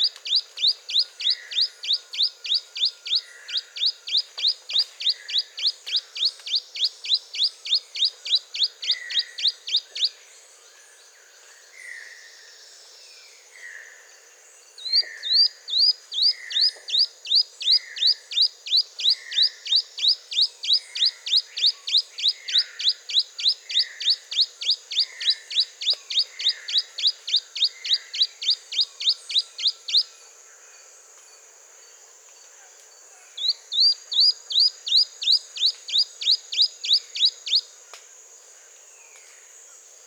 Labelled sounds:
Plain-throated Antwren (Isleria hauxwelli)
- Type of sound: song